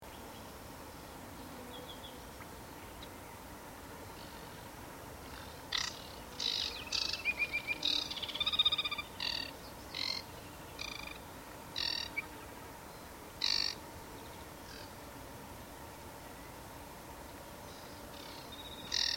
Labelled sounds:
Aquatic Warbler (Acrocephalus paludicola)
- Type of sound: song
- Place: Biebrza Marshes, Poland
- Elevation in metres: 110
- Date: 2008-06-06 20:59